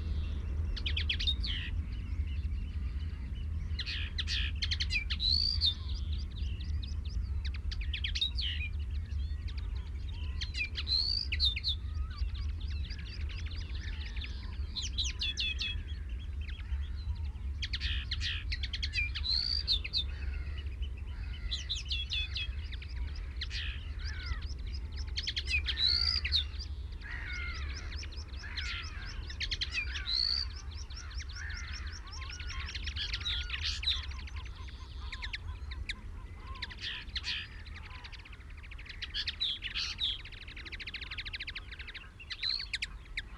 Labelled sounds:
Common Linnet (Linaria cannabina)